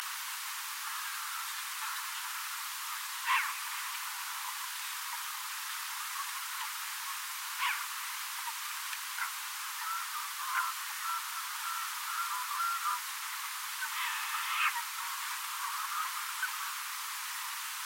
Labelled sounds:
Short-eared Owl (Asio flammeus)
- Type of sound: alarm call, flight call
- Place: Werkendam, Werkendam, Noord-Brabant, Netherlands
- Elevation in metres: 0
- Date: 2016-02-17 17:30
- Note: Interaction with other individual